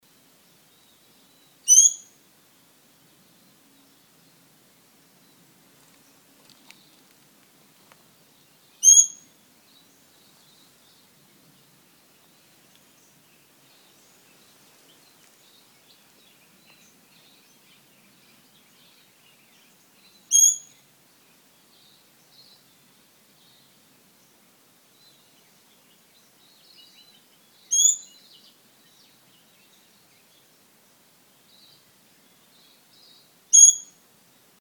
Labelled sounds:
Rufous Scrubbird (Atrichornis rufescens)
- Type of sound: call
- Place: Lamington NP, Australia
- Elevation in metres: 900
- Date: 2011-10-05 07:30
- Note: Recording made with iPhone 3GS